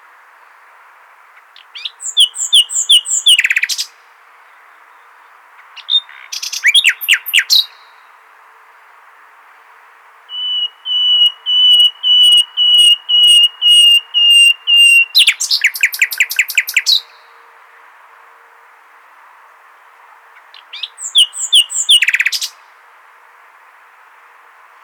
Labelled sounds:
Common Nightingale (Luscinia megarhynchos)
- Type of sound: song